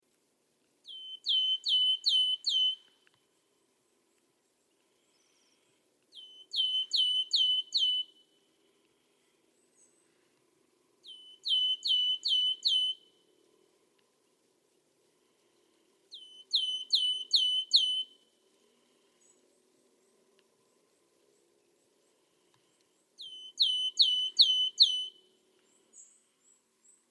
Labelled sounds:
Willow Tit (Poecile montanus)
- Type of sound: song
- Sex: male
- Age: adult
- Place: Helgøya, Ringsaker, Hedmark, Norway
- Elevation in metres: 280
- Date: 2020-10-17 15:55